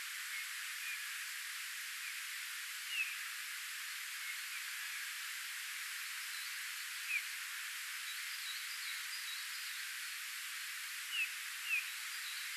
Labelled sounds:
Eurasian Bullfinch (Pyrrhula pyrrhula)
- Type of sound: call